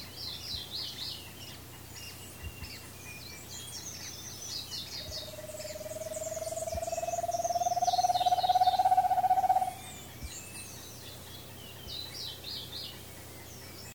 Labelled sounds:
Undulated Antpitta (Grallaria squamigera)
- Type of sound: song